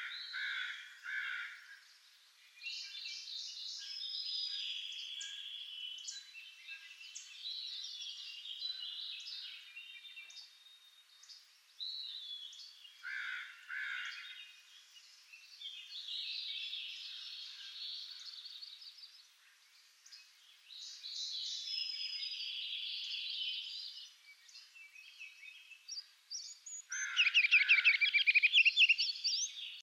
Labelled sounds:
Ruby-crowned Kinglet (Corthylio calendula)
- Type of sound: song